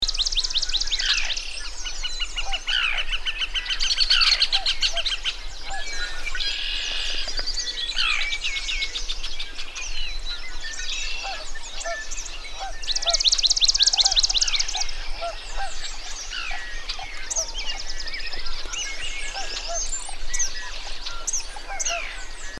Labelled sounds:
Forster's Tern (Sterna forsteri)
- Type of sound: call
- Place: 3 km south of Fishing Lake, SK, Canada
- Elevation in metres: 550
- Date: 2013-05-28 06:12